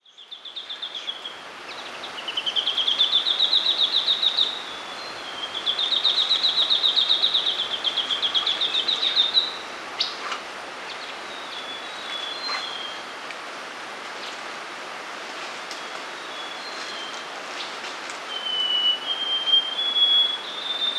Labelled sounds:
Scaly-crowned Babbler (Malacopteron cinereum)
- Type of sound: call, song
- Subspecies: cinereum
- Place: Kubah National Park, waterfall trail, Sarawak, Malaysia
- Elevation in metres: 300
- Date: 2018-07-06 09:00